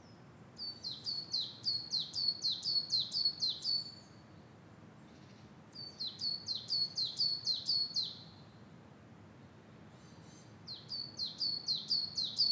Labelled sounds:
Coal Tit (Periparus ater)
- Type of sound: song